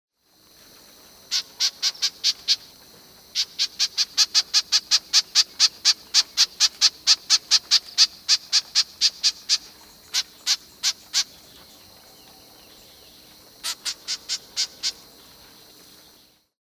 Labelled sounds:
White-eyed Vireo (Vireo griseus)
- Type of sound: call
- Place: River Lakes Conservation Area near Viera, Brevard Co, Florida, United States
- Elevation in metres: 0
- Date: 2016-12-05 07:20
- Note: scold